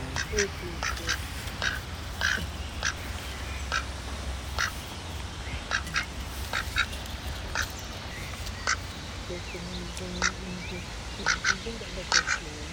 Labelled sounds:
Mallard (Anas platyrhynchos)
- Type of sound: call
- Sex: male
- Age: adult
- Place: Ostholstein (near Bad Schwartau), Schleswig-Holstein, Germany
- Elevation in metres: 0
- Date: 2021-06-26 14:30
- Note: Intervals between vocalizations were shortened